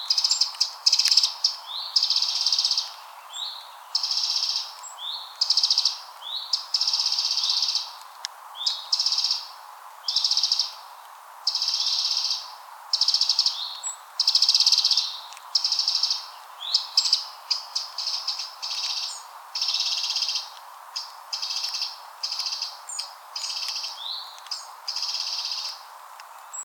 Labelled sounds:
Eurasian Wren (Troglodytes troglodytes)
- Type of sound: alarm call